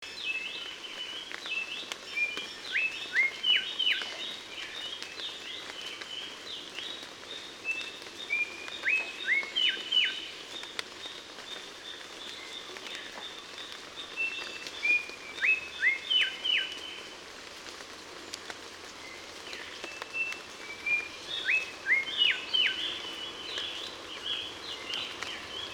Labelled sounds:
Grey Whistler (Pachycephala simplex)
- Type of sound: song
- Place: Kingfisher Park, Julatten Atherton Tableland Qld, Australia
- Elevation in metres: 420
- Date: 2011-11-08 04:30